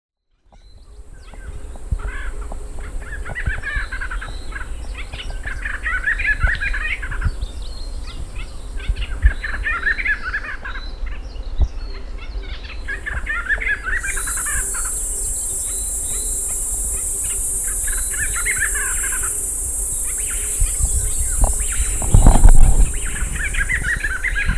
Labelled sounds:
Cameroon Greenbul (Arizelocichla montana)
- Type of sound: song
- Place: Babanki, Mezam, Northwest, Cameroon
- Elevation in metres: 2100
- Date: 2016-11-24 07:30
- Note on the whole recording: The recording was not modified